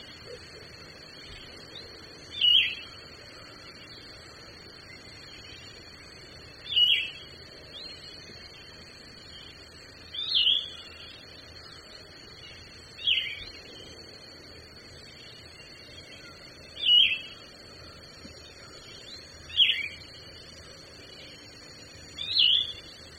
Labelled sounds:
Yellow-throated Vireo (Vireo flavifrons)
- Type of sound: song